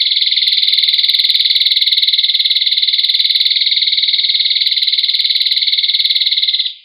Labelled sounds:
Trilling Tapaculo (Scytalopus parvirostris)
- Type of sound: song
- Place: Wayqecha, Manu Road, Cusco, Peru
- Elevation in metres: 2900
- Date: 2018-10-24 10:30